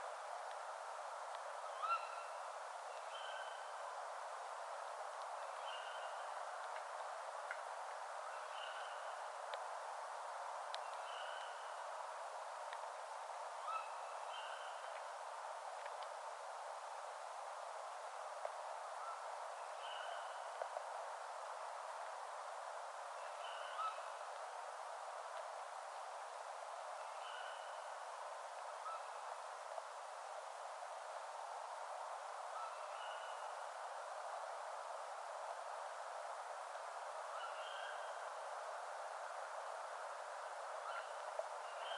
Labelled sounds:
Tawny Owl (Strix aluco)
- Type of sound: call